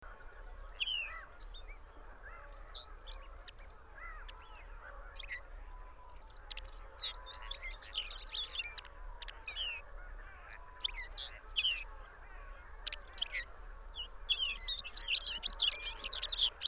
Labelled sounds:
Lapland Longspur (Calcarius lapponicus)
- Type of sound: song
- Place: Riguldi / Rickul, Lääne maakond, Estonia
- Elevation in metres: 0
- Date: 2019-04-23 07:00